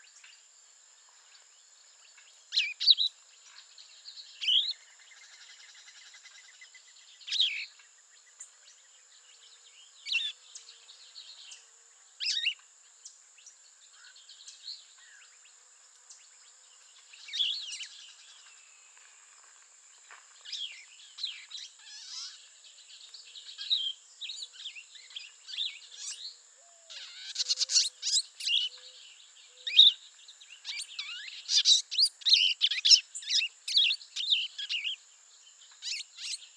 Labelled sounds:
Cassin's Vireo (Vireo cassinii)